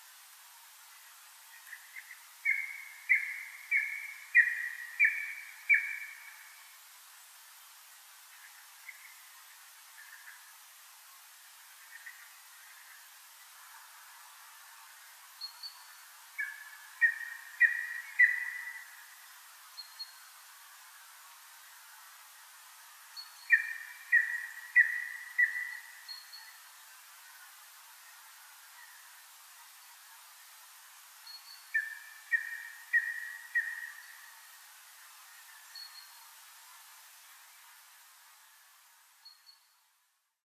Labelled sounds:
Greater Spotted Eagle (Clanga clanga)